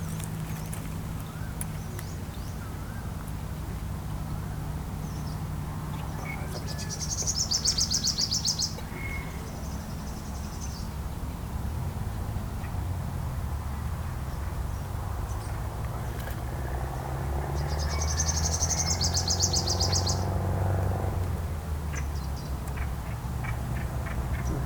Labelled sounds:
Purple Sunbird (Cinnyris asiaticus)
- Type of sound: song